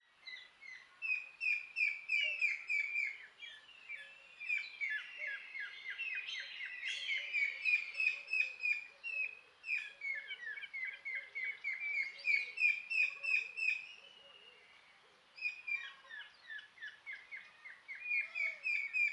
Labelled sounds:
African Grey Hornbill (Lophoceros nasutus)
- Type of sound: song
- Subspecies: nasutus
- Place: Parc forestier de Hann, Dakar, Senegal
- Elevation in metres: 10
- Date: 2016-06-18 10:00